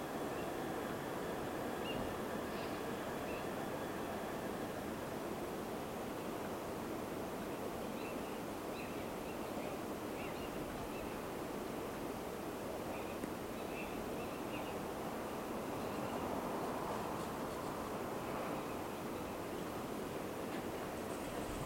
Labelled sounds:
Bar-tailed Godwit (Limosa lapponica)
- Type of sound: call, flight call, nocturnal flight call
- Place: Filey, North Yorkshire, England, United Kingdom
- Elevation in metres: 40
- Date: 2020-09-14 21:06